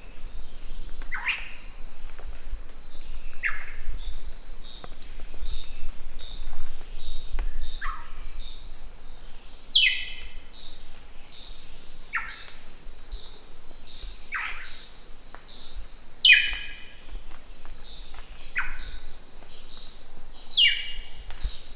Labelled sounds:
Pearly-eyed Thrasher (Margarops fuscatus)
- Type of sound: song